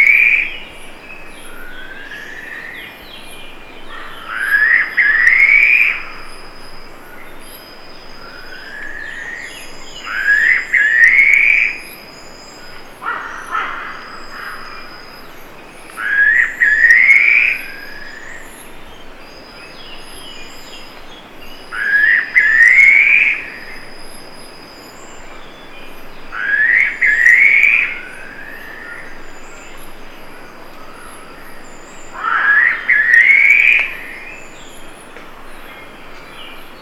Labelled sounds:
Black-faced Pitta (Pitta anerythra)
- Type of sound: song